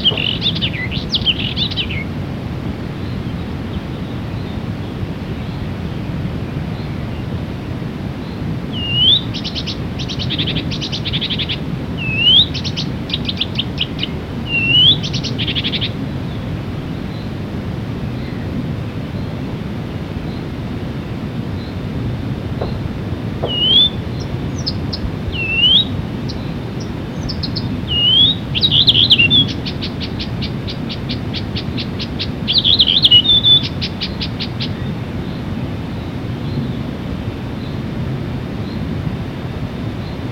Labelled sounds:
Blyth's Reed Warbler (Acrocephalus dumetorum)
- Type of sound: song